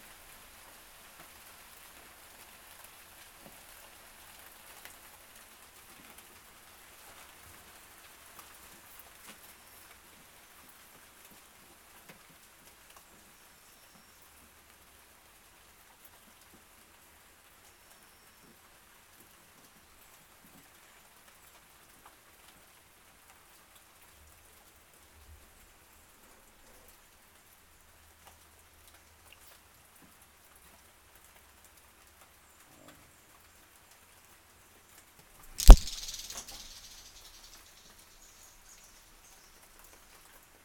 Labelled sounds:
Ameline Swiftlet (Aerodramus amelis)
- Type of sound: masl approx echo location